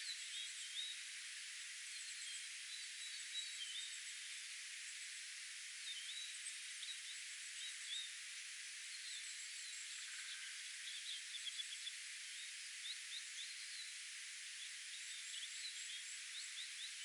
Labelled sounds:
Goldcrest (Regulus regulus)